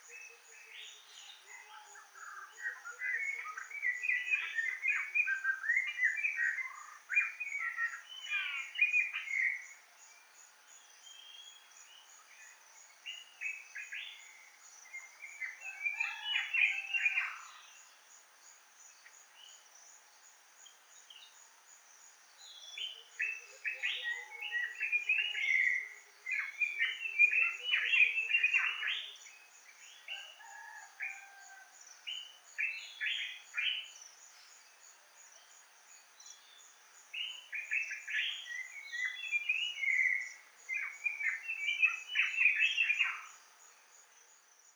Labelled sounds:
White-crowned Robin-Chat (Cossypha albicapillus)